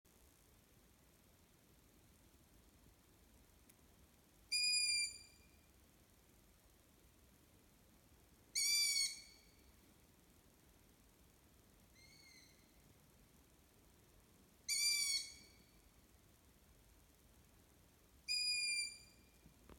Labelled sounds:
Long-eared Owl (Asio otus)
- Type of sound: begging call
- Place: Ireland (near Carrickmacross), Monaghan, County Monaghan, Ireland
- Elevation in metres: 40
- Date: 2019-06-29 01:30